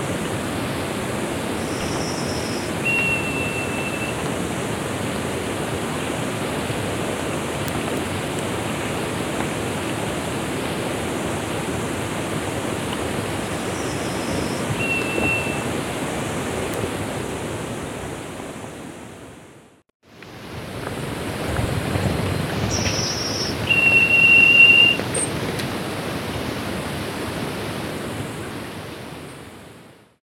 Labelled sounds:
Paramo Seedeater (Catamenia homochroa)
- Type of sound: song